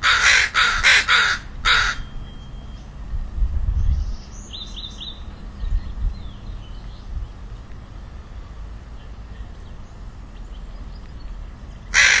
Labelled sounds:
American Crow (Corvus brachyrhynchos)
- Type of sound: call